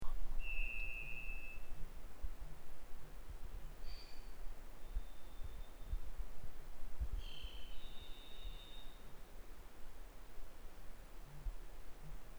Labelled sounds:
Varied Thrush (Ixoreus naevius)
- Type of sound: song
- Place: Port Angeles, Clallam County, Washington, United States
- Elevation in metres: 1200
- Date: 2018-05-05 17:30
- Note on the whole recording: Recorded on a Tascam DR-05 with a Polsen SCL-1075, amplified on Garage Band. Ambient recording of several VATH singing in high altitude, coniferous forest. Early evening, clear with no wind. Faint 'booming' sound in background is the song of the Sooty Grouse